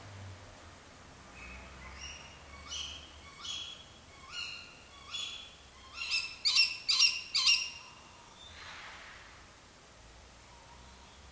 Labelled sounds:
Tawny Owl (Strix aluco)
- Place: Lippe (near Detmold), Detmold, Nordrhein-Westfalen, Germany
- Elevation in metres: 190
- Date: 2020-10-31 21:00
- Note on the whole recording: Two Birds